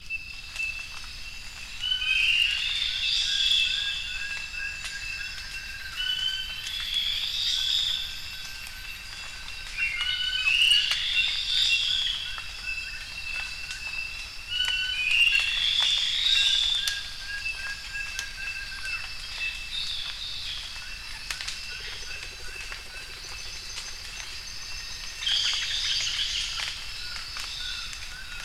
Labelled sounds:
White-bellied Parrot (Pionites leucogaster)
- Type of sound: call
- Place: Rio Cristalino Jungle Lodge, Mato Grosso, Brazil
- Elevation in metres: 200
- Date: 2005-07-21 06:00
- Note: ID certainty 100%. (Archiv. tape 371 side B track 49 seq. A)